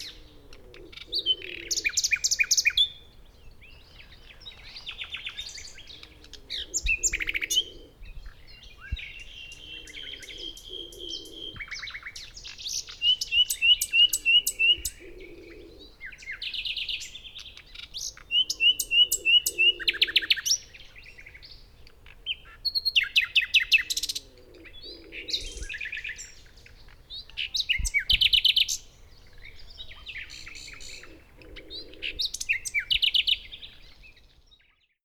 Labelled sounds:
Common Nightingale (Luscinia megarhynchos)
- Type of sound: song